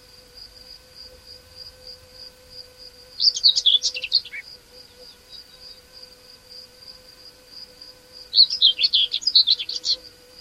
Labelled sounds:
Common Whitethroat (Curruca communis)
- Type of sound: song